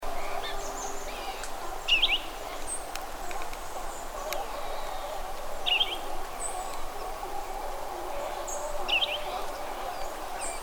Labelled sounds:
Purple Finch (Haemorhous purpureus)
- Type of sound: call
- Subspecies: californicus
- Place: Rocky Point Bird Observatory, Metchosin, Vancouver Island, BC, Canada
- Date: 2012-09-20 10:32